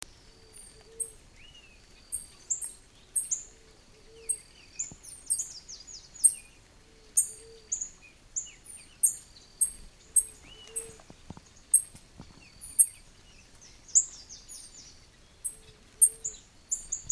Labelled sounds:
Blue-winged Mountain Tanager (Anisognathus somptuosus)
- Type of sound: Contact calls of small group
- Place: Urpuma, Sandillani, PNN Cotapata, La Paz, Bolivia
- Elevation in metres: 1950
- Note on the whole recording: High pitched squeaks are of this species